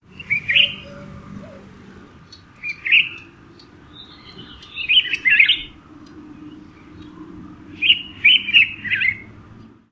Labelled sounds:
White-spectacled Bulbul (Pycnonotus xanthopygos)
- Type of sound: song
- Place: HaArava Region (near Eilat), Be'er Sheva, South District, Israel
- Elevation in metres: 10
- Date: 2009-02-26 07:00